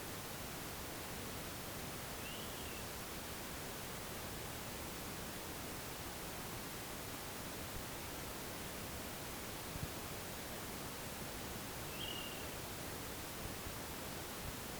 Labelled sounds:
Water Rail (Rallus aquaticus)
- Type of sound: nocturnal flight call
- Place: Scaldwell, Northamptonshire, United Kingdom
- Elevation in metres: 110
- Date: 2021-03-08 01:55